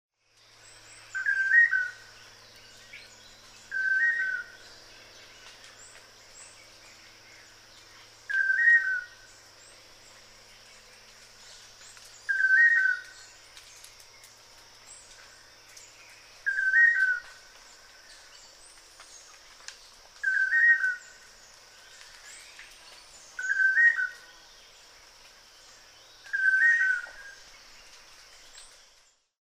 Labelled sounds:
Long-tailed Manakin (Chiroxiphia linearis)
- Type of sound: song
- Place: RNP Los Tarrales, Suchitepéquez, Guatemala
- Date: 2024-02-11 08:00